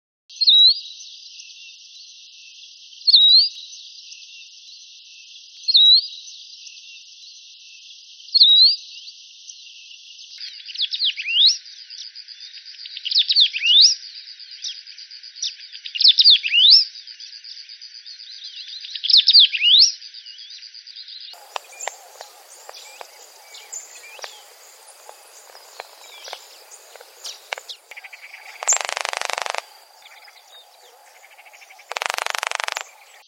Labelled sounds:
Flappet Lark (Mirafra rufocinnamomea)
- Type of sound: song
- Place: Bugungu Airstrip, Murchinson Falls National Park, Uganda
- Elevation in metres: 800
- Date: 2011-07-08 07:42